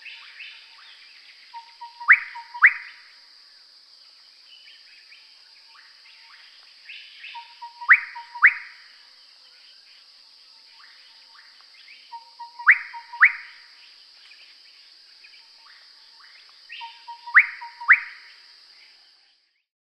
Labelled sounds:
Gorgeous Bushshrike (Telophorus viridis)
- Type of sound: song